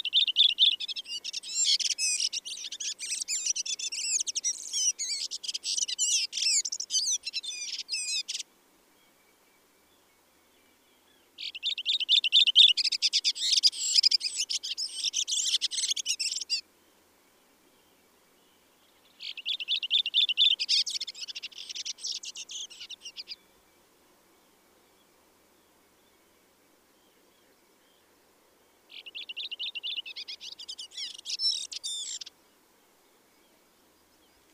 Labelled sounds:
Redwing (Turdus iliacus)
- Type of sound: song